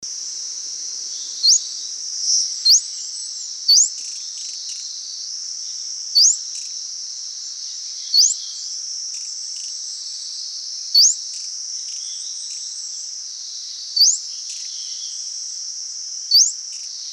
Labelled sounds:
Grey-cheeked Warbler (Phylloscopus poliogenys)
- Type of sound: call
- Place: Yonkola Highway at 2200m, Bhutan
- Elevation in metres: 2200
- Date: 2019-11-16 10:25